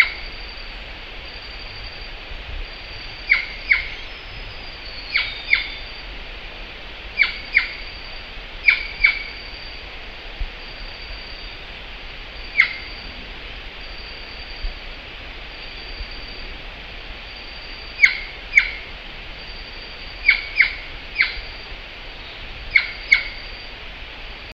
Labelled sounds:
Plush-crested Jay (Cyanocorax chrysops)
- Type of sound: call